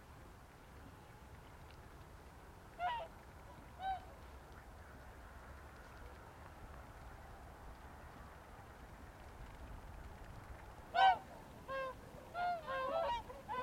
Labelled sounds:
Whooper Swan (Cygnus cygnus)